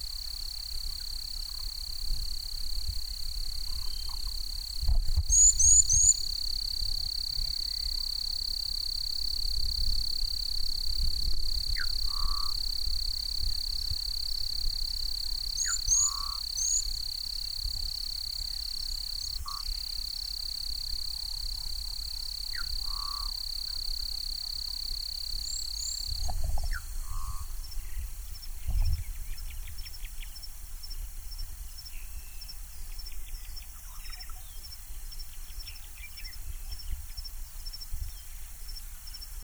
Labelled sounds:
Red-cheeked Cordon-bleu (Uraeginthus bengalus)
- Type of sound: song